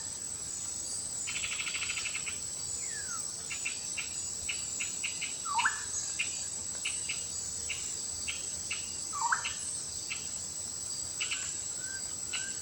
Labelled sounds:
Fasciated Antshrike (Cymbilaimus lineatus)
- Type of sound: call, song
- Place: Pipeline Road, Soberania National Park, Panama
- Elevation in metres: 70
- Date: 2020-08-06 08:31